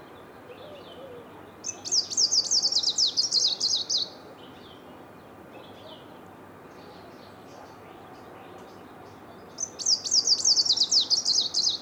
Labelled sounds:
Greenish Warbler (Phylloscopus trochiloides)
- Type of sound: song